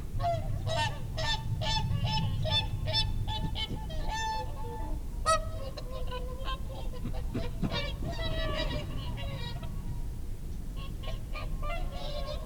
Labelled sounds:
Whooper Swan (Cygnus cygnus)